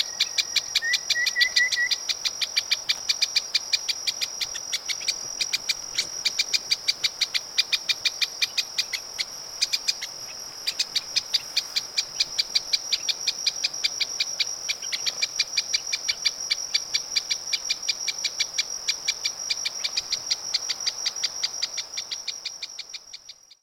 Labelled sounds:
Hill Prinia (Prinia superciliaris)
- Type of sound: call